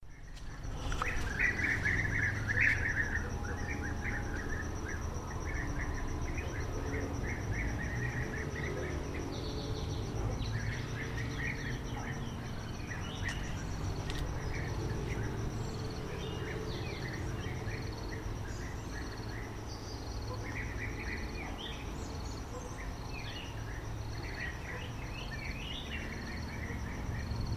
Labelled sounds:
European Bee-eater (Merops apiaster)
- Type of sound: call
- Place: Graaff-Reinet, Western District, Eastern Cape, South Africa
- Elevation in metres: 750
- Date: 2014-09-26 16:00